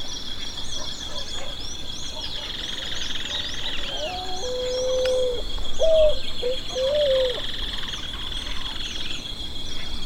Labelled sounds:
Picazuro Pigeon (Patagioenas picazuro)
- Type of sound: song